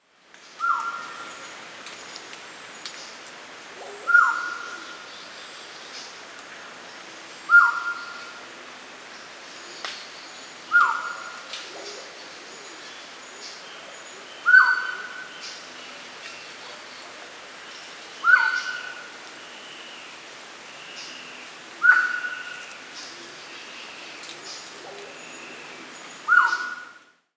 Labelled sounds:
Hornbill Friarbird (Philemon yorki)
- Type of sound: call
- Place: Koah, Queensland, Australia
- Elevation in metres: 420
- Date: 2013-11-06 07:00